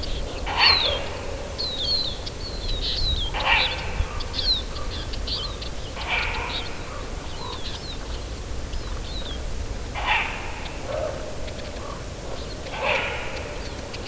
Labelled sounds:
Ural Owl (Strix uralensis)
- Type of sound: call